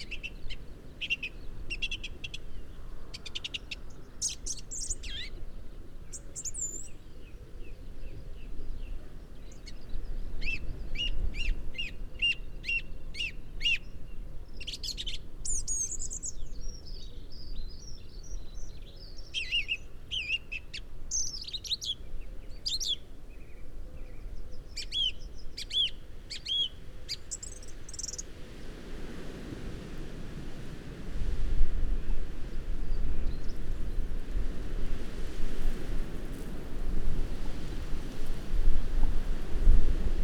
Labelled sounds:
Song Thrush (Turdus philomelos)
- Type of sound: song